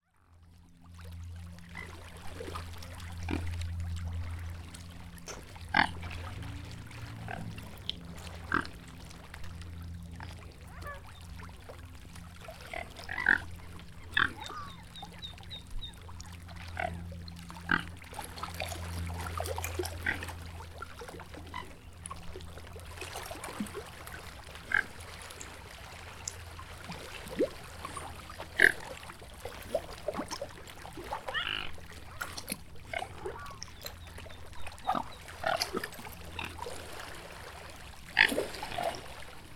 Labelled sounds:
Mute Swan (Cygnus olor)
- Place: Tovačov, Přerov, Olomoucký kraj, Czech Republic
- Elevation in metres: 200
- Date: 2020-08-02 09:30